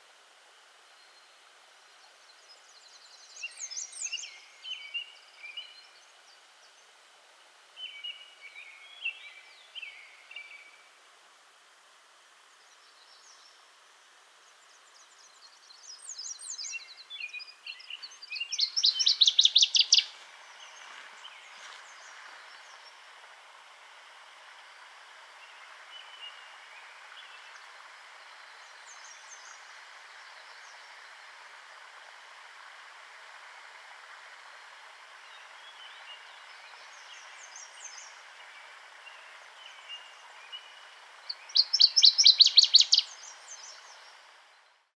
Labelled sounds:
Northern Waterthrush (Parkesia noveboracensis)
- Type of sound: song